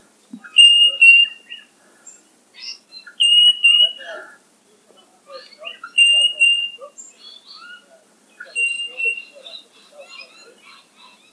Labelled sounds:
Crimson Rosella (Platycercus elegans)
- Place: Woodforde, Adelaide Hills Council, South Australia, Australia
- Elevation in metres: 300
- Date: 2021-04-02 09:30
- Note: I didn't see the bird that made the sound. The recording has been amplified and background noise has been reduced using Audacity